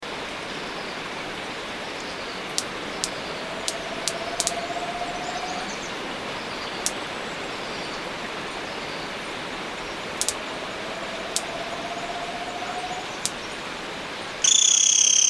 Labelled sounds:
Rufous-headed Pygmy Tyrant (Pseudotriccus ruficeps)
- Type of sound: call, song
- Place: Chapare, Departamento de Cochabamba, Bolivia
- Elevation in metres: 1500
- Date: 2019-02-12 13:00